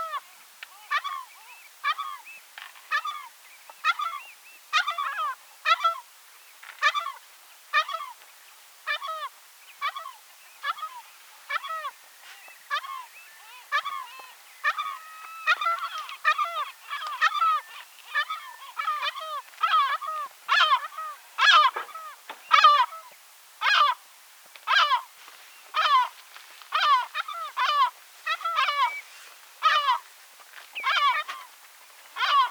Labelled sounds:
Lesser Black-backed Gull (Larus fuscus)
- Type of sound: flight call